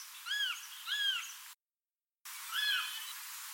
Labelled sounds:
Eurasian Sparrowhawk (Accipiter nisus)
- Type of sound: call
- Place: Sainte-Engrâce, Pyrénées-Atlantiques, Aquitaine, France
- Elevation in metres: 1400
- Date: 2017-03-29 20:30